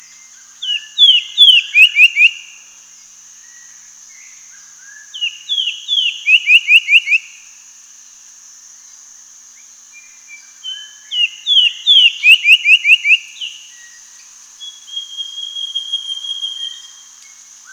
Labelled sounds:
Altamira Oriole (Icterus gularis)
- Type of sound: song
- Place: Chemuyil predio el venado Tulum, Quintana Roo, Mexico
- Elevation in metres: 10
- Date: 2018-06-29 06:00